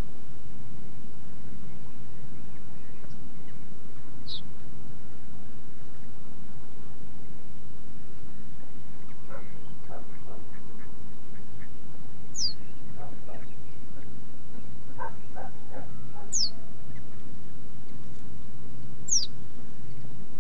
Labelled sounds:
Common Reed Bunting (Emberiza schoeniclus)